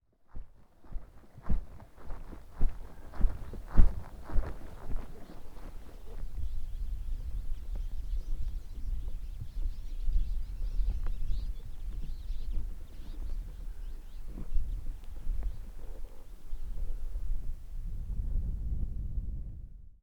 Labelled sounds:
Twite (Linaria flavirostris)
- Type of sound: flight call
- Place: Kilmory, Isle of Rum, Scotland, United Kingdom
- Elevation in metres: 10
- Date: 2022-09-19 10:06
- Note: Flock of c20 flying overhead